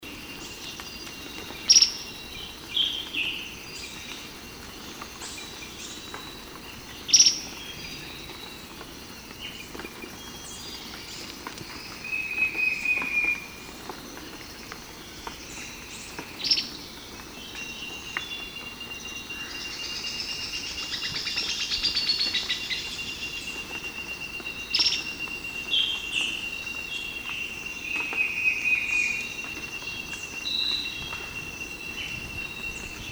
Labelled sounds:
Ochre-breasted Foliage-gleaner (Anabacerthia lichtensteini)
- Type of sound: call
- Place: Boa Nova, BA - wet forest, Brazil
- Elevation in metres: 700
- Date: 1999-05-12 05:55